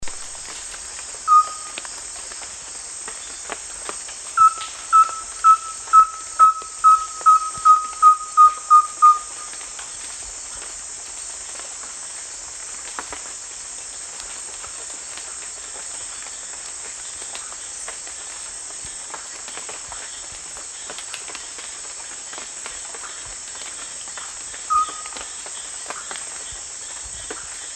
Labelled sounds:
Rusty-belted Tapaculo (Liosceles thoracicus)
- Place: Manu Wildlife Centre, Madre de Dios, Peru
- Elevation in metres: 300
- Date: 2008-07-11 17:00